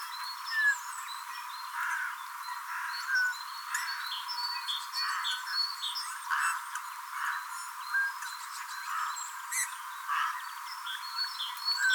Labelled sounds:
Eurasian Bullfinch (Pyrrhula pyrrhula)
- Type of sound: song